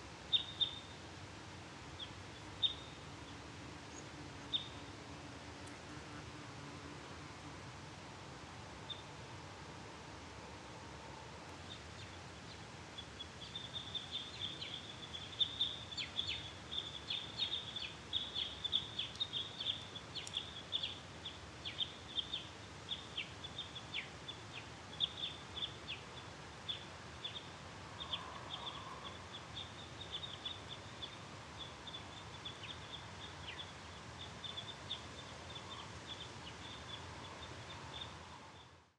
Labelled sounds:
Parrot Crossbill (Loxia pytyopsittacus)
- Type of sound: flight call